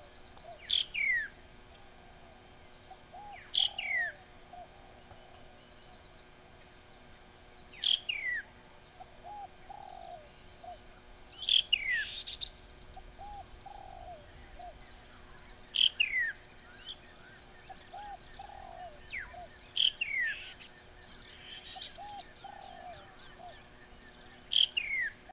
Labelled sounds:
Chestnut-capped Babbler (Timalia pileata)
- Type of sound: call